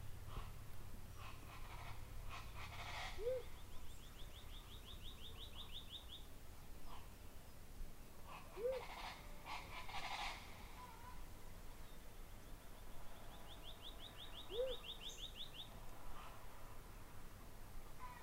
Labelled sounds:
Whooping Motmot (Momotus subrufescens)
- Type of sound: song